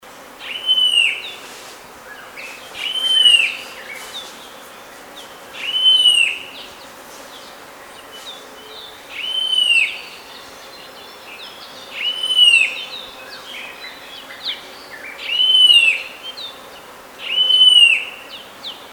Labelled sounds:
Chestnut-sided Shrike-Vireo (Vireolanius melitophrys)
- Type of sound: song
- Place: La Soledad, OAX, Mexico
- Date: 2009-03-23